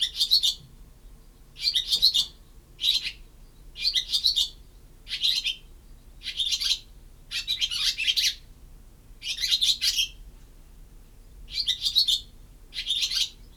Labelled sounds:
Barn Swallow (Hirundo rustica)
- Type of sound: call